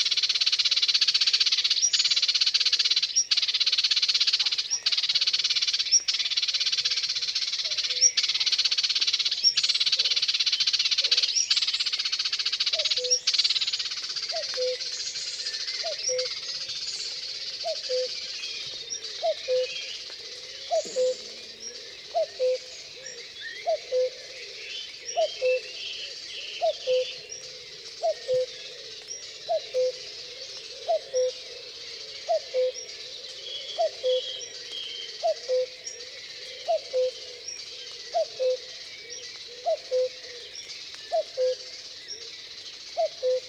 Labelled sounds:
Melodious Warbler (Hippolais polyglotta)